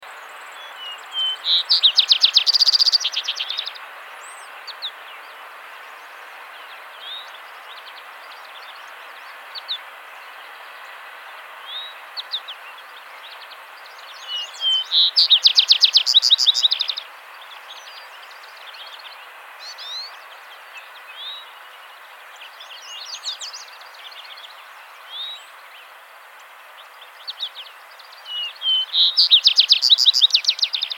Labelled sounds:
Vesper Sparrow (Pooecetes gramineus)
- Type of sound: song
- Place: Grey Cloud Dunes SNA, Washington, Minnesota, United States
- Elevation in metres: 220
- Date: 2012-06-01 06:00
- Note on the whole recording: Natural song from small Sumac tree on a grassy hilltop. Same individual as XC102961